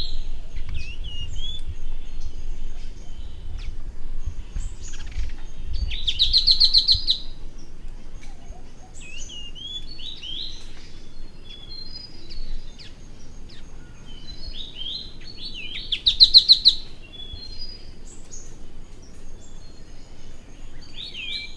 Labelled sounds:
Scaly-crowned Babbler (Malacopteron cinereum)